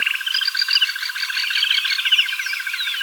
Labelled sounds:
Cardinal Woodpecker (Dendropicos fuscescens)
- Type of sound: call
- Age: adult
- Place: City of Matlosana (near Klerksdorp), Southern DC, North West, South Africa
- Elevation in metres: 1400
- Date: 2020-12-30 06:00